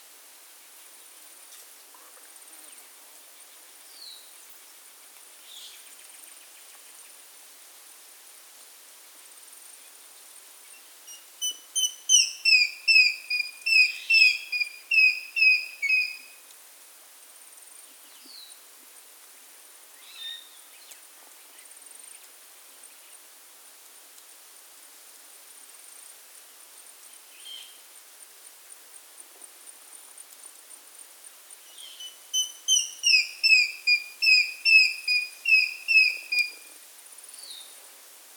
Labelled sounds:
African Grey Hornbill (Lophoceros nasutus)
- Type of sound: song